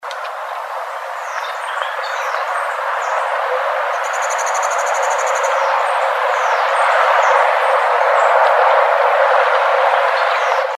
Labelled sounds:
Sapphire-bellied Hummingbird (Chrysuronia lilliae)
- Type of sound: song
- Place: PNN Salamanca W, north of road by Ministerio centre, Colombia
- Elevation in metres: 0
- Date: 2017-01-25 06:30
- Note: Segundo 3 al 5 se halla el sonograma del colibri, no se escucha muy bien. Individuo observado completamente azul desde el vientre hasta el pecho